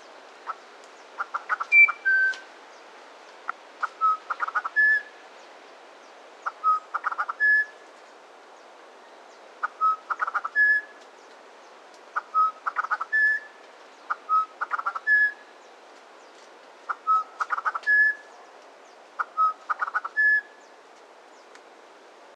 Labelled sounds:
Song Wren (Cyphorhinus phaeocephalus)